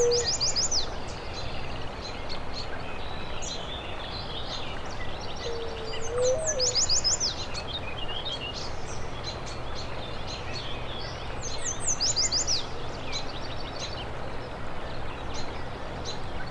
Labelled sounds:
Mourning Dove (Zenaida macroura)
- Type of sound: song